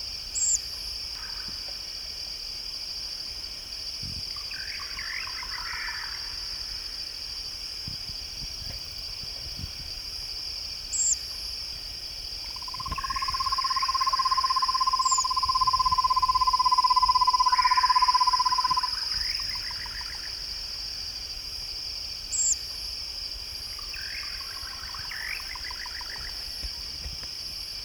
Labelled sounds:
Buff-fronted Owl (Aegolius harrisii)
- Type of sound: alarm call